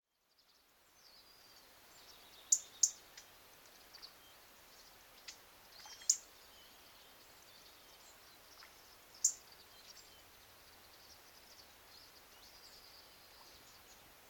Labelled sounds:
European Robin (Erithacus rubecula)
- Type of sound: call
- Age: adult
- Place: Valle del Guadiato (near Villaviciosa de Córdoba), Córdoba, Andalucía, Spain
- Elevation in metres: 320
- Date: 2023-11-21
- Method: in the hand